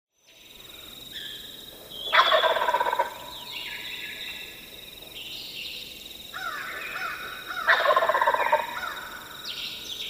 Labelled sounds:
Wild Turkey (Meleagris gallopavo)
- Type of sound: song
- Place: River Lakes Conservation Area near Viera, Brevard Co, Florida, United States
- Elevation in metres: 0
- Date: 2018-04-20 06:50